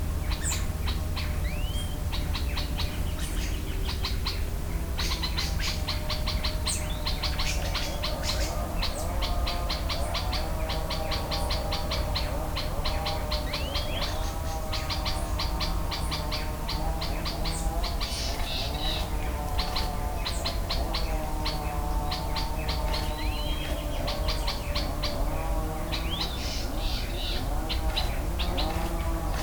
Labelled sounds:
Pale-bellied Tyrant-Manakin (Neopelma pallescens)
- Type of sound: alarm call
- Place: Sede campestre da ADUFG, Hidrolândia, Goiás, Brazil
- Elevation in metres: 750
- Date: 2023-06-24 10:28